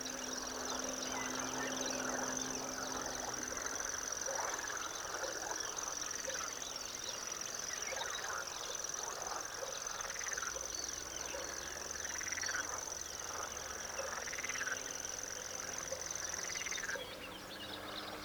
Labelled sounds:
Common Grasshopper Warbler (Locustella naevia)
- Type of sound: song